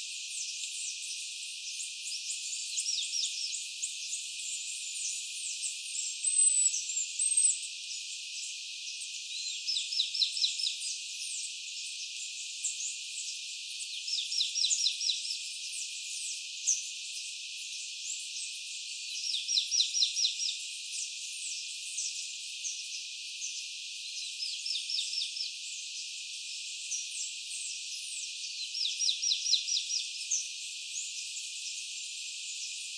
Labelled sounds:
Russet Antshrike (Thamnistes anabatinus)
- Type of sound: song